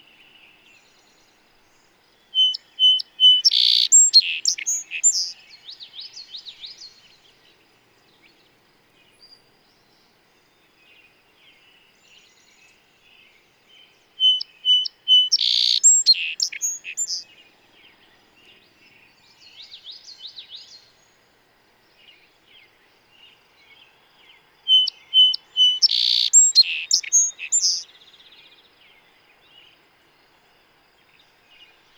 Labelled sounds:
Song Sparrow (Melospiza melodia)
- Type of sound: song